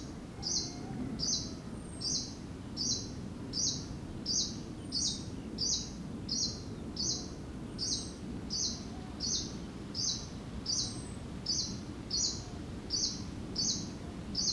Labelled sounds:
Greenish Warbler (Phylloscopus trochiloides)
- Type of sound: call